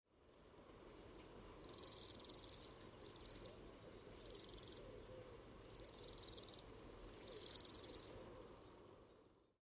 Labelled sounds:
Bohemian Waxwing (Bombycilla garrulus)
- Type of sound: call, flight call
- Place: Helsingborg Filbornaskolan Ö (near Helsingborg), Helsingborg, Skåne län, Sweden
- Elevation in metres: 40
- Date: 2020-04-18 07:30
- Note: Calls of a flock of 10 taking off